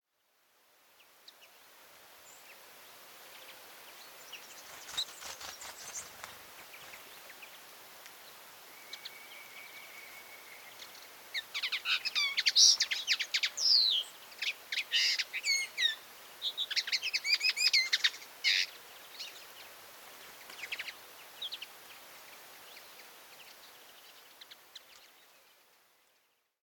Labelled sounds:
Common Linnet (Linaria cannabina)
- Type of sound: flight call, song
- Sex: male
- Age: adult
- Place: Valle del Guadiato (near Villaviciosa de Córdoba), Córdoba, Andalucía, Spain
- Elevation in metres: 320
- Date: 2023-12-21
- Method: in the hand